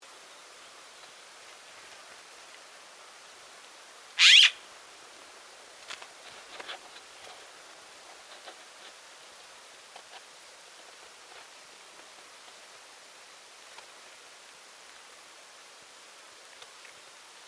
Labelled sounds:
Woodhouse's Scrub Jay (Aphelocoma woodhouseii)
- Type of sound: call
- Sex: female, male
- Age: juvenile
- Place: Porter Canyon, Desatoya Range, Lander County, Nevada, United States
- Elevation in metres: 2100
- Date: 2017-06-07 10:30
- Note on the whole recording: Family group of about 6 bird calling and foraging in pinyon trees about 20ft from me. Amplified and high pass filter with Audacity. Recorded on Olympus LS-P2